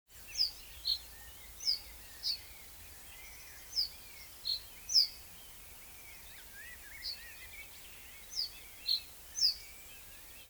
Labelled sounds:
Common Reed Bunting (Emberiza schoeniclus)
- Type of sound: call
- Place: Knockabbey, Louth, County Louth, Ireland
- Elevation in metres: 30
- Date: 2022-01-02 09:00
- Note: Recorded in hedgerow along rough grassland/meadow field